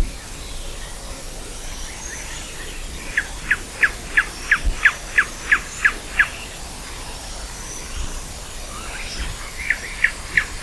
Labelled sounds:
Southern White-fringed Antwren (Formicivora grisea)
- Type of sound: song